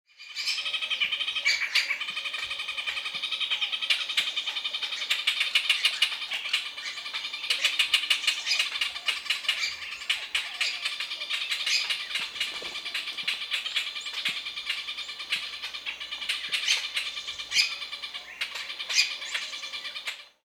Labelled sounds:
Northern Brownbul (Phyllastrephus strepitans)
- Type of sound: alarm call
- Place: Kachemkot River, West Pokot County, Kenya
- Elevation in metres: 1400
- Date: 2018-11-09 08:10